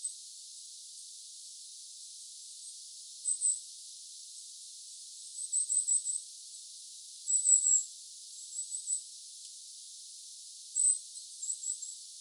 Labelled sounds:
Goldcrest (Regulus regulus)
- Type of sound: call